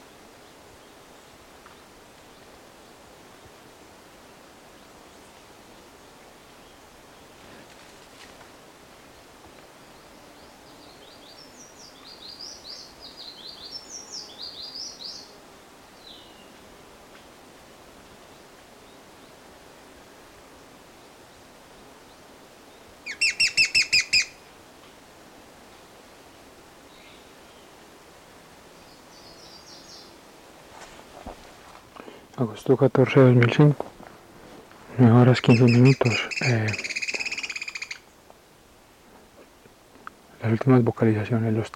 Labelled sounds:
Black-throated Tody-Tyrant (Hemitriccus granadensis)
- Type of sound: song